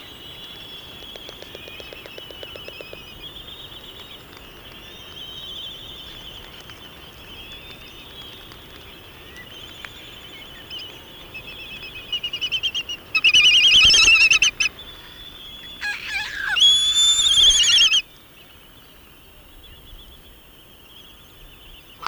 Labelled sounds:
Laysan Albatross (Phoebastria immutabilis)
- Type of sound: call